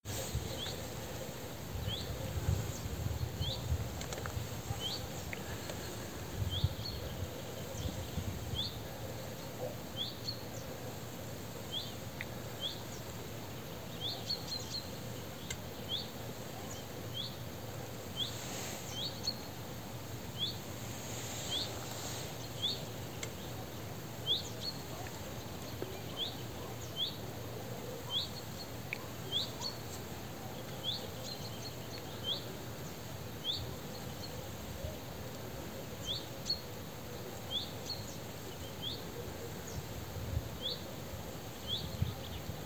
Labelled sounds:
Common Chaffinch (Fringilla coelebs)
- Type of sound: call
- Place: Cuenca Alta del Manzanares (near Miraflores de la Sierra), Madrid, Comunidad de Madrid, Spain
- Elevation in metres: 1000
- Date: 2020-05-17 9:14